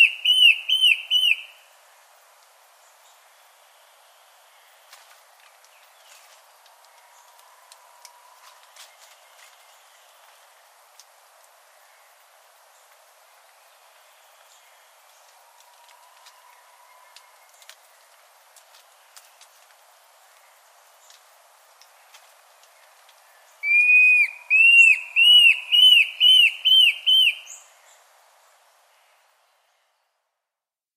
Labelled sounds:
Tufted Antshrike (Mackenziaena severa)
- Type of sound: song